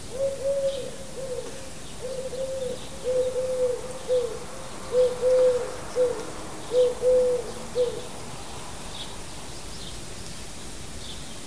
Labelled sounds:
Eurasian Collared Dove (Streptopelia decaocto)
- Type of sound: flight call, song
- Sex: male
- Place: Quinta dos Pinheiros, Lagos, Faro, Portugal
- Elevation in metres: 30
- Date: 2014-08-22 08:14